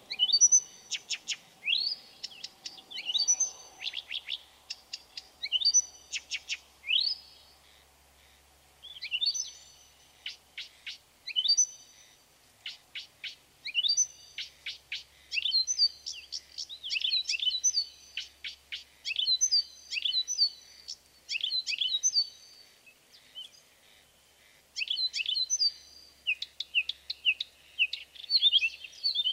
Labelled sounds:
Blyth's Reed Warbler (Acrocephalus dumetorum)
- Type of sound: song